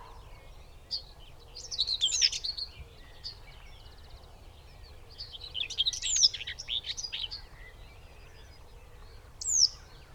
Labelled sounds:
Western Yellow Wagtail (Motacilla flava)